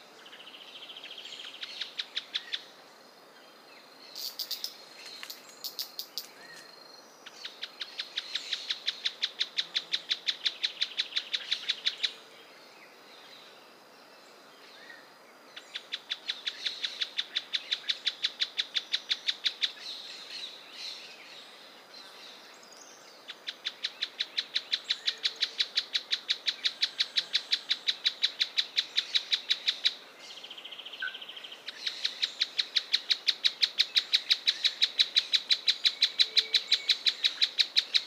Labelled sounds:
Mouse-colored Tapaculo (Scytalopus speluncae)
- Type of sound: song